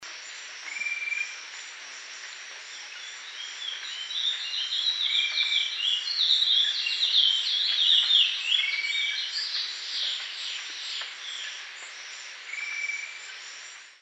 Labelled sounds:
Zimmer's Tody-Tyrant (Hemitriccus minimus)
- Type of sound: song
- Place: Humaitá, AM. Sítio Boa Fé, Brazil
- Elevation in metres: 80
- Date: 2003-03-31
- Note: Low flooded woodland on sandy soil in an open marshy area in terra firme forest